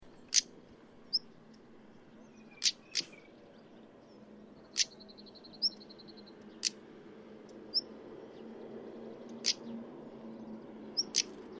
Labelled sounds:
European Stonechat (Saxicola rubicola)
- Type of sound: call
- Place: Font de la Salut, Collbató, Catalunya, Spain
- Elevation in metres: 330
- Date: 2012-04-21 09:02